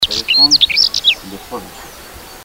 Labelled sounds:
African Stonechat (Saxicola torquatus)
- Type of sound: song
- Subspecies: salax
- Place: Cameroon Mount Oku, Bamenda Highlands, Cameroon
- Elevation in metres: 2200
- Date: 2012-03-05